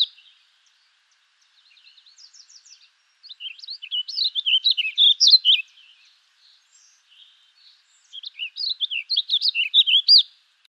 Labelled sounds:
Warbling Vireo (Vireo gilvus)
- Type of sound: song